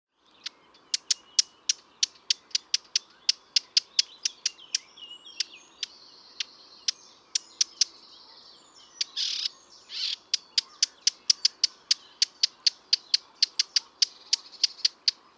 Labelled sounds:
Eurasian Blackcap (Sylvia atricapilla)
- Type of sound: call
- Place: Mechels Broek, Mechelen, Antwerpen, Belgium
- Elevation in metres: 0
- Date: 2020-04-23 08:30